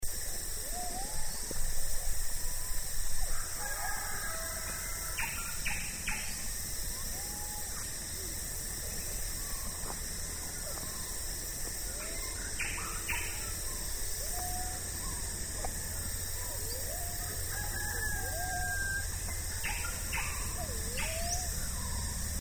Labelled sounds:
Grey-cheeked Green Pigeon (Treron griseicauda)
- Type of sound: call
- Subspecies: griseicauda
- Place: north-east of Kawalu, Peleng (site 2), Indonesia
- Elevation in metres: 50
- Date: 2011-06-26 08:15
- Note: sounds like several birds involved